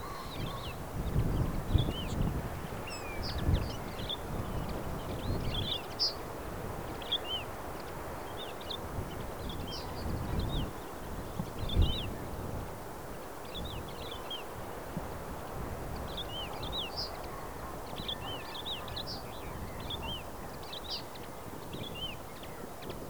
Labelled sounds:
Woodlark (Lullula arborea)
- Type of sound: flight call